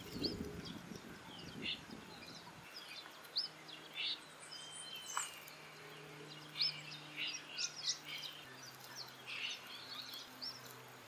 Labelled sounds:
Scarlet Flycatcher (Pyrocephalus rubinus)
- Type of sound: call
- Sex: male
- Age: adult
- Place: Goiânia, Goiás, Fazenda Lageado, Brazil
- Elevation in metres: 900
- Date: 2022-07-22 10:55